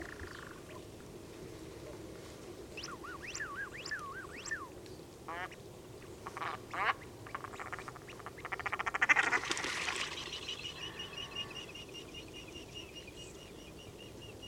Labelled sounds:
Common Shelduck (Tadorna tadorna)
- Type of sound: call
- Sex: female, male
- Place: Genêts, Manche, Normandie, France
- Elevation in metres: 10
- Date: 2022-03-01 14:30